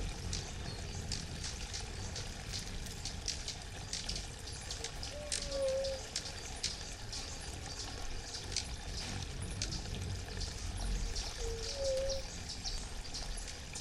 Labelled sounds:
White-tipped Dove (Leptotila verreauxi)
- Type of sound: song